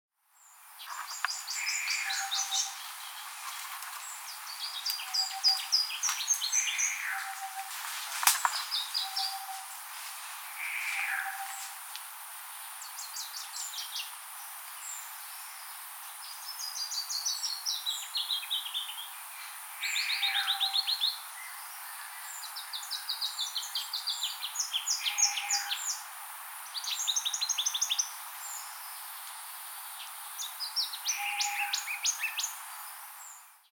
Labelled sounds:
Brown Woodland Warbler (Phylloscopus umbrovirens)
- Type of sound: song
- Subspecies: mackenzianus
- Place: Saimo Hills, Kenya
- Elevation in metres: 2500
- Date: 2018-11-05 10:00